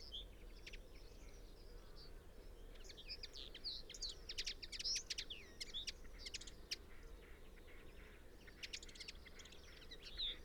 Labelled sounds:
Common Linnet (Linaria cannabina)